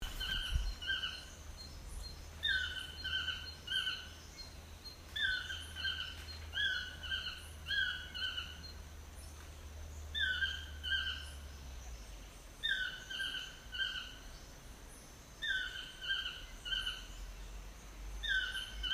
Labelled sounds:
Yellow-throated Toucan (Ramphastos ambiguus)
- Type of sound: call
- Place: Arenal Observatory Lodge, Fortuna, Costa Rica
- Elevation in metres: 750
- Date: 2016-07-25 09:00
- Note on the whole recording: One or more members of a small flock calling and foraging from about 30-40ft up in a tree on the edge of a large manicured garden area